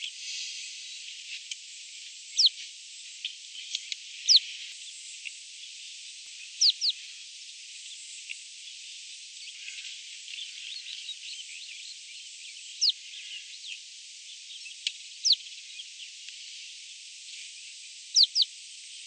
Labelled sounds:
Fischer's Sparrow-Lark (Eremopterix leucopareia)
- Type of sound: call